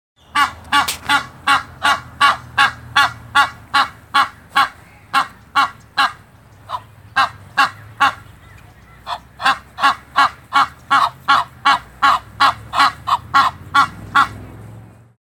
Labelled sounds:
Egyptian Goose (Alopochen aegyptiaca)
- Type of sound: alarm call
- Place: Mission Viejo, Orange County, California, United States
- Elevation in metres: 220
- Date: 2015-02-10 17:00
- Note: This is two Egyptian Geese just off the beachhead at Mission Viejo Lake in southern California. There is one dominant one the other is somewhat in the background and offers a more distinguishable softer call though not as frequent. Initially, they flew directly in front of us with a loud alarming call. I opted to follow them around though the bird apps iBird Pro and Birdseye did not have any sounds associated with these geese. It was at this point I created this recording